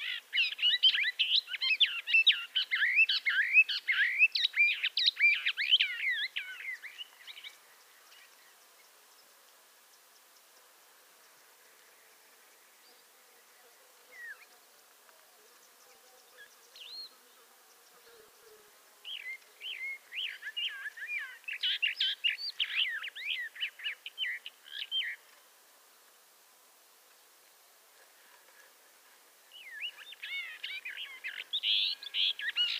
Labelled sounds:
Grey Thrasher (Toxostoma cinereum)
- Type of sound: song